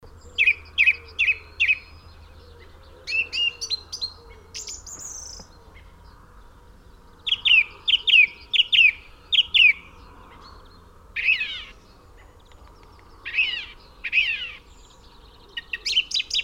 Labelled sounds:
Song Thrush (Turdus philomelos)
- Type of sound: song
- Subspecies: clarkei
- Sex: male
- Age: adult
- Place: Ryedale District, (near Helperthorpe), North Yorkshire, England, United Kingdom
- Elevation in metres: 70
- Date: 2020-03-22 06:02
- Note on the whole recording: Song thrush song ... pre-amped mics in a SASS on tripod to LS 14 ... not filtered ... background noise